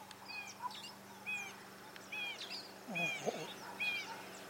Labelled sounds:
Red-fronted Barbet (Tricholaema diademata)
- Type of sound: call
- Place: Maanzoni, Machakos, Kenya
- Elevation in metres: 1700
- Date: 2015-06-21 15:00